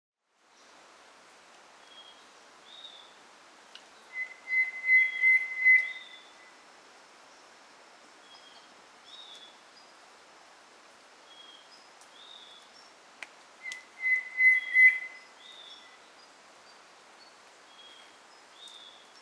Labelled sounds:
Black Pitohui (Melanorectes nigrescens)
- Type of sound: call
- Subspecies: meeki
- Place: Bilbilokabip, Ok Tedi headwaters, Western Province, Papua New Guinea
- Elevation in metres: 1800
- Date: 2013-02-19 15:10